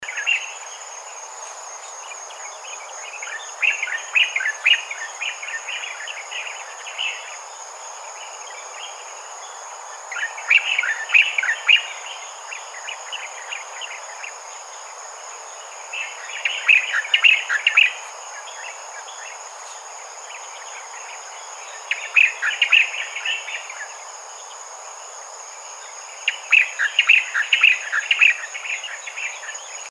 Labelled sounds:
Styan's Bulbul (Pycnonotus taivanus)
- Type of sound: song
- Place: Taitung City, Taitung County, Taiwan
- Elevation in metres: 10
- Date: 2014-05-05 17:52